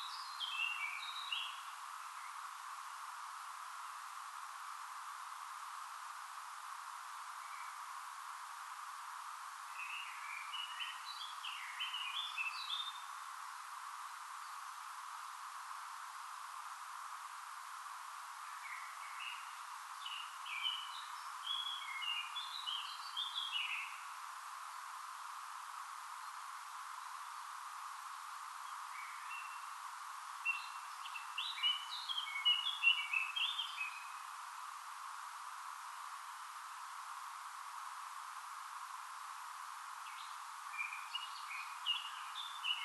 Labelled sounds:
Eurasian Blackcap (Sylvia atricapilla)
- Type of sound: song